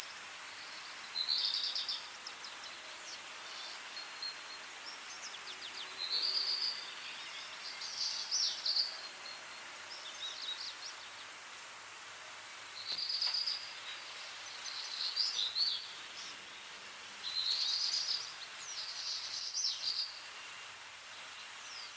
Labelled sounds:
Common Redstart (Phoenicurus phoenicurus)
- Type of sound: aberrant, song
- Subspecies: hybrid
- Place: Eiken, Industriezone Rütti (near Eiken), Laufenburg, Aargau, Switzerland
- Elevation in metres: 300
- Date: 2019-05-01 10:30